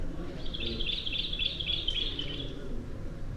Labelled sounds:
Dark-capped Bulbul (Pycnonotus tricolor)
- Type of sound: subsong
- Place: Soi Safari Lodge, Lake Baringo, Baringo County, Kenya
- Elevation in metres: 1000
- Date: 2022-11-13 10:00